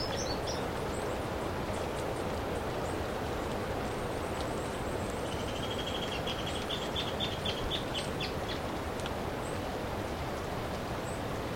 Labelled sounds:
White-throated Tyrannulet (Mecocerculus leucophrys)
- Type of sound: song